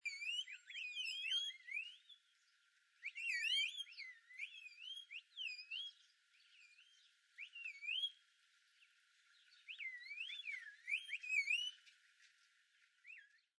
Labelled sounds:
Tristram's Starling (Onychognathus tristramii)
- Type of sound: call
- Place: Dead Sea Region, Be'er Sheva, South District, Israel
- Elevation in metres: -360
- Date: 2016-04-01 15:00